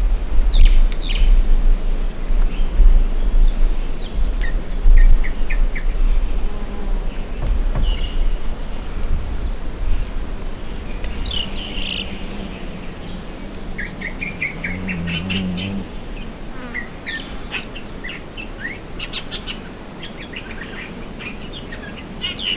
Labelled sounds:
Cook Reed Warbler (Acrocephalus kerearako)
- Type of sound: song